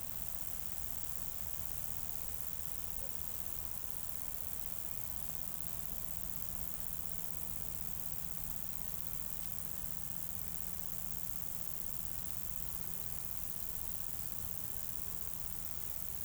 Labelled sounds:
Eurasian meadow katydid (Conocephalus dorsalis)
- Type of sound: calling song